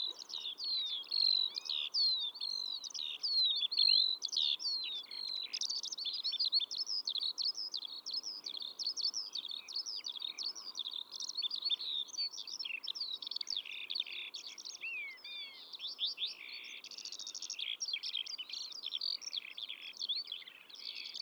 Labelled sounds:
Eurasian Skylark (Alauda arvensis)
- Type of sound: song